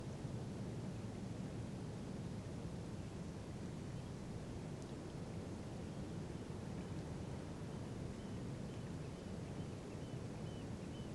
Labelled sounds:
Eurasian Oystercatcher (Haematopus ostralegus)
- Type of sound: nocturnal flight call
- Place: Ballyvoge, Cork, County Cork, Ireland
- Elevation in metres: 50
- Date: 2022-02-07 23:11